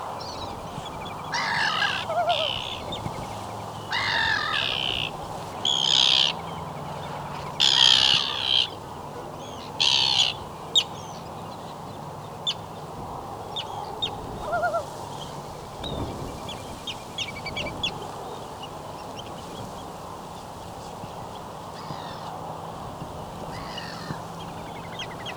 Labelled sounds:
Common Loon (Gavia immer)
- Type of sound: call
- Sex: female
- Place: Northeastern Region, Iceland
- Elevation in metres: 40
- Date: 2018-07-27 06:00